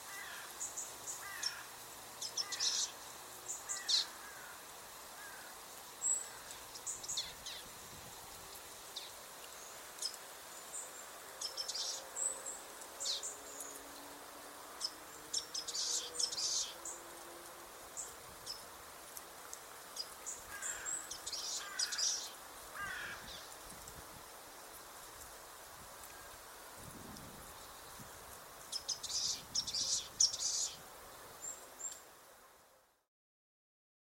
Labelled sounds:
Common Waxbill (Estrilda astrild)
- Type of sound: call